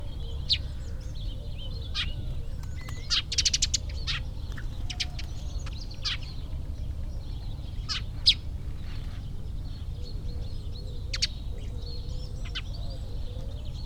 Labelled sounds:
Eurasian Tree Sparrow (Passer montanus)
- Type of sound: call
- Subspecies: montanus
- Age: adult
- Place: Ryedale District, (nearHelperthorpe) North Yorkshire, England, United Kingdom
- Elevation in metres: 80
- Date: 2022-01-22 07:42
- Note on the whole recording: Tree sparrow call ... xlr sass to Zoom H5 ... unattended time edited extended recording ... background noise